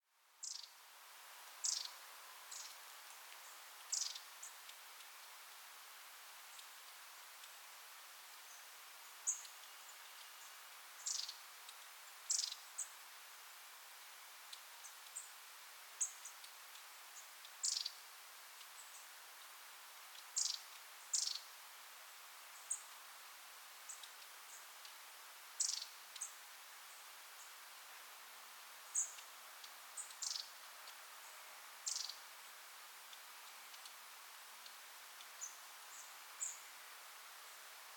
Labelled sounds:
Long-tailed Tit (Aegithalos caudatus)
- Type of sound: call
- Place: Tychy, Tychy, śląskie, Poland
- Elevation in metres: 260
- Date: 2019-09-05 14:02
- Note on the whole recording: Small mixed forest near the town, high pass filter 2500 Hz 12 dB, ZOOM H1n